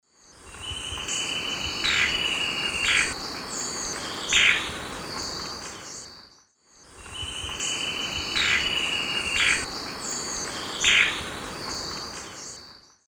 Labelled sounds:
Golden-winged Tody-Flycatcher (Poecilotriccus calopterus)
- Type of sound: call
- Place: Napo: 3 km NW Guagua Sumaco, Ecuador
- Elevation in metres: 1260
- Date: 1998-12-07